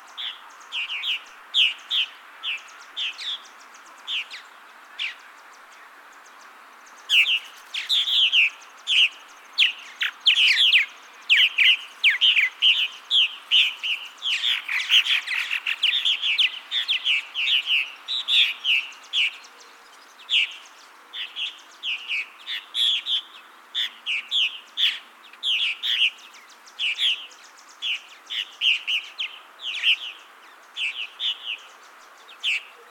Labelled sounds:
Purple Martin (Progne subis)
- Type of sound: call
- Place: Plum Island, Newbury, Essex County, Massachusetts, United States
- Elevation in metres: 0
- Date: 2010-07-31
- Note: Calls being given from multiple birds at a colony of man-made martin houses